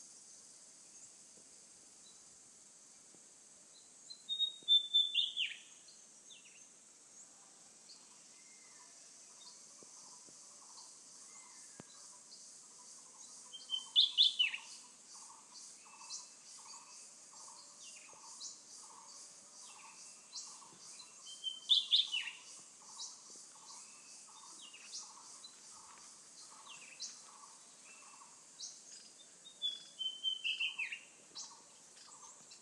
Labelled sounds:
Grey-bellied Tesia (Tesia cyaniventer)